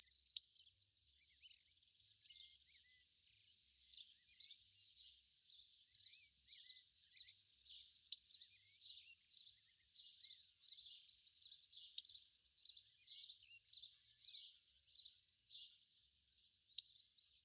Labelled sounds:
Blue Grosbeak (Passerina caerulea)
- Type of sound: call
- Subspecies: eurhyncha
- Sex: male
- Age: adult
- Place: San Pablo Etla, Oaxaca, Mexico
- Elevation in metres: 1600
- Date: 2023-06-03 18:36